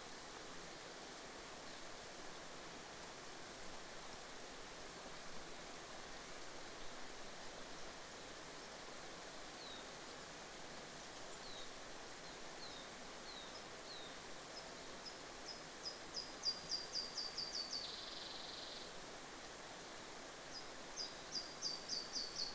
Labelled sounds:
Knysna Warbler (Bradypterus sylvaticus)
- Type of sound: song